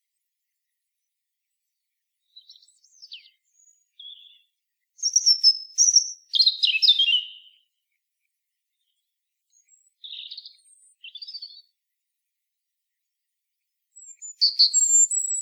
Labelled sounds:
European Robin (Erithacus rubecula)
- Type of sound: song